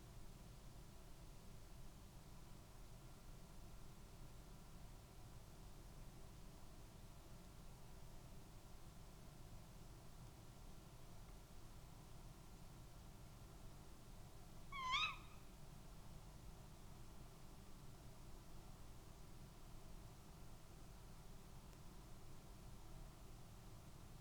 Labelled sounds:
Tawny Owl (Strix aluco)